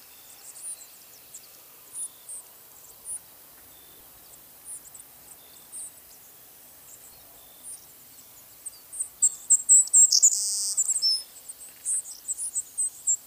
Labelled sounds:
Savannah Sparrow (Passerculus sandwichensis)